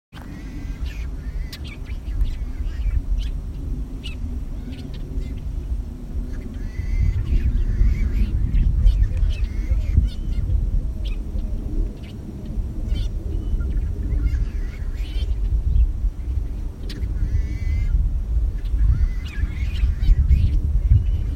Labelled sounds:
Tricolored Blackbird (Agelaius tricolor)
- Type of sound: song
- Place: Othello, Adams County, Washington, United States
- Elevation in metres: 340
- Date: 2020-04-04 14:39